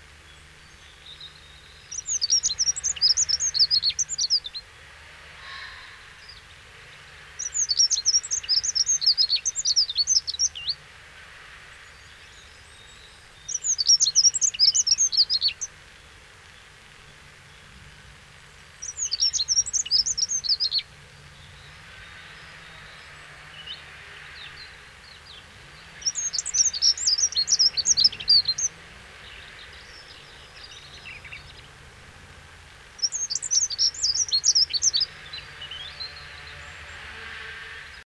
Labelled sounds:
Dunnock (Prunella modularis)